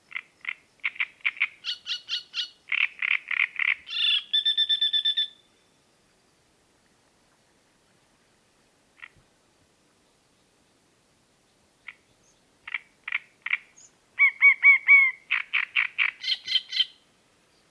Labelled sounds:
Great Reed Warbler (Acrocephalus arundinaceus)
- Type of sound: song